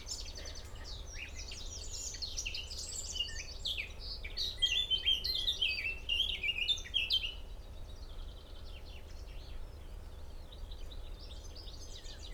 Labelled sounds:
Eurasian Blackcap (Sylvia atricapilla)
- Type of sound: song